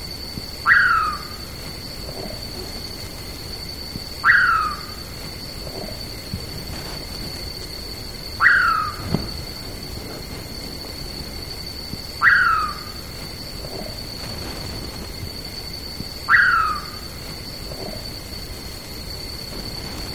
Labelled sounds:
Ocellated Poorwill (Nyctiphrynus ocellatus)
- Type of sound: call